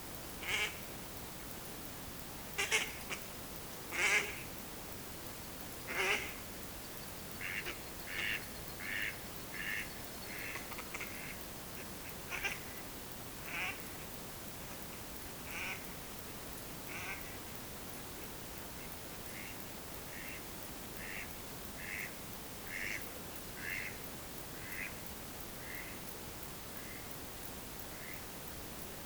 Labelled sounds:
Mallard (Anas platyrhynchos)
- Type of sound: flight call, nocturnal flight call
- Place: Chavenay, Yvelines, Île-de-France, France
- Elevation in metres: 80
- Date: 2020-05-05 02:00